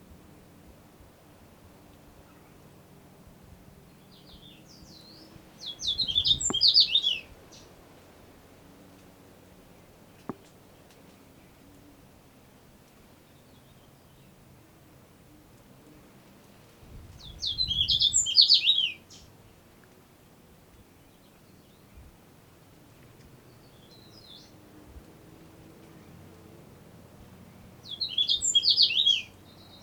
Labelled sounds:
Mangrove Warbler (Setophaga petechia)
- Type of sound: song